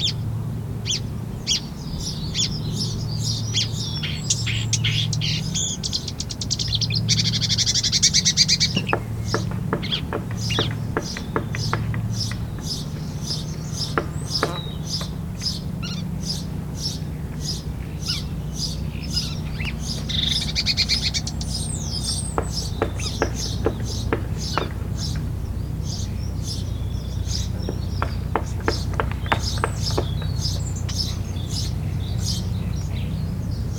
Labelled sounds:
Marsh Warbler (Acrocephalus palustris)
- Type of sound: song